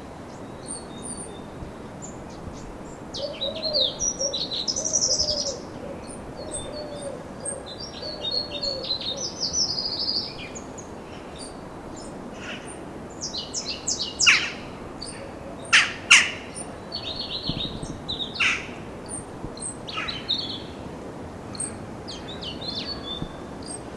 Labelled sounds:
Pallas's Leaf Warbler (Phylloscopus proregulus)
- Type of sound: song